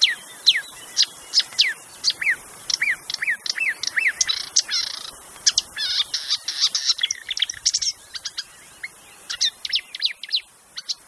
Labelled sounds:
Marsh Warbler (Acrocephalus palustris)
- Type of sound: song